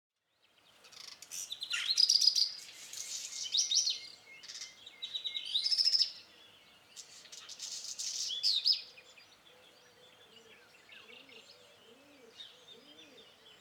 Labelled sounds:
Black Redstart (Phoenicurus ochruros)
- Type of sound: call, song
- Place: Cordes-sur-Ciel, Tarn, Occitanie, France
- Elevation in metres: 280
- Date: 2022-05-19 07:00
- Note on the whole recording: High-pass filtered. hd-p2 + clippy em272